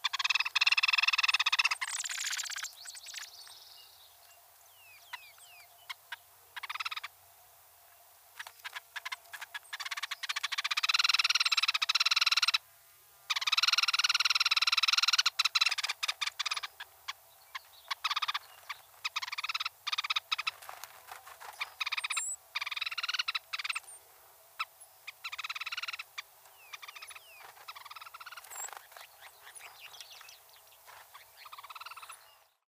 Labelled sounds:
Rufous-crowned Sparrow (Aimophila ruficeps)
- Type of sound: call